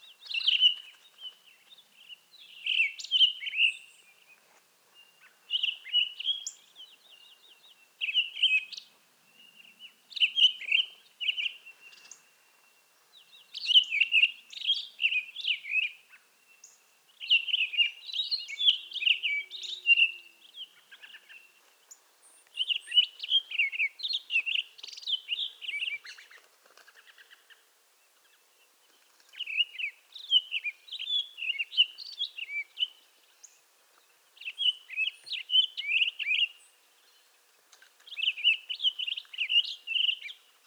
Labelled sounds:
Townsend's Solitaire (Myadestes townsendi)